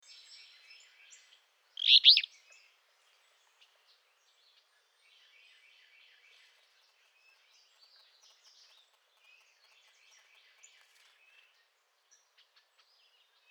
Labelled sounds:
Alder Flycatcher (Empidonax alnorum)
- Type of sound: call, song
- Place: Lake Cormorant, DeSoto County, Mississippi, United States
- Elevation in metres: 60
- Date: 2016-05-17 08:30
- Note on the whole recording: heard singing in dense black willow stand on the bank of the Mississippi River. continued singing while foraging and eventually flew within 10ft and intermittently gave different calls